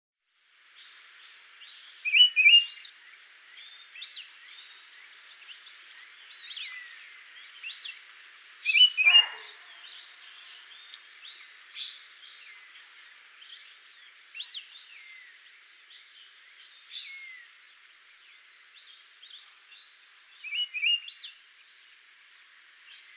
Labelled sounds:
Olive Thrush (Turdus olivaceus)
- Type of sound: song
- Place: Grootvaderbosch Nature reserve, Western Cape, South Africa
- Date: 2017-09-28 08:00